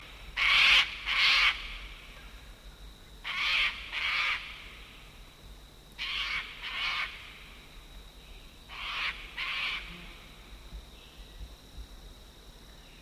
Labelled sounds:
Sulphur-crested Cockatoo (Cacatua galerita)
- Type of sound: call
- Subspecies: galerita
- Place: S of Deniliquin, Australia
- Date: 2000-01-02
- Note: Previously published on AVoCet as AV4882. Certainty: 100%. ID determined by: not specifically indicated; recordist normally sees birds recorded and indicates if any question; familiar. GPS: GeoHack